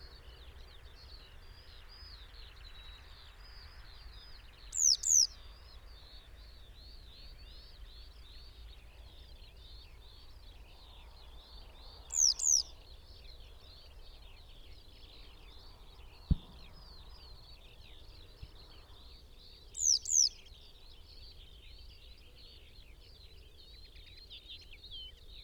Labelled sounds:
Western Yellow Wagtail (Motacilla flava)